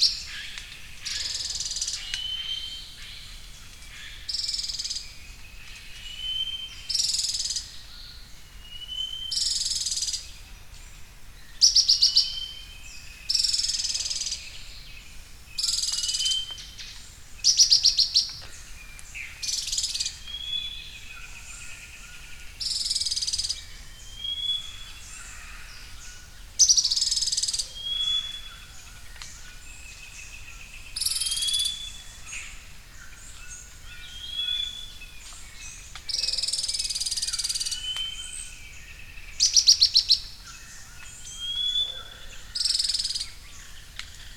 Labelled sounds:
Spot-backed Antbird (Hylophylax naevius)
- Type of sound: call